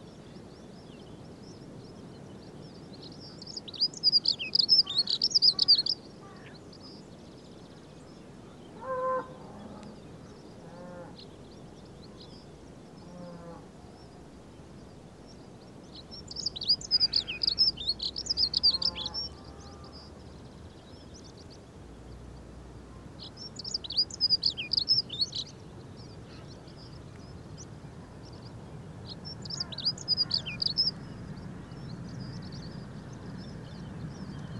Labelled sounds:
Dunnock (Prunella modularis)
- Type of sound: song